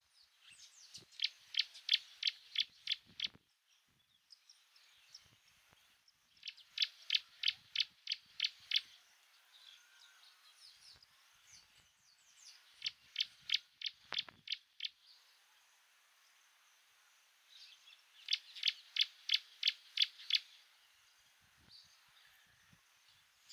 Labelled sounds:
Grey-backed Camaroptera (Camaroptera brevicaudata)
- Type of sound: song
- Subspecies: brevicaudata
- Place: Technopôle, Dakar, Senegal
- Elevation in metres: 0
- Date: 2015-08-15 09:30